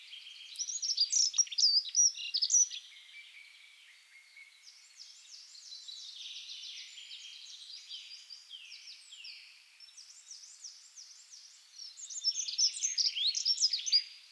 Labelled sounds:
Dunnock (Prunella modularis)
- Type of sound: song
- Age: adult
- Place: Stolowe Mts. NP, kłodzki, Województwo dolnośląskie, Poland
- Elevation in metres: 700
- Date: 2020-04-30 06:25
- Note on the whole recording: spruce forest, same as: xc688768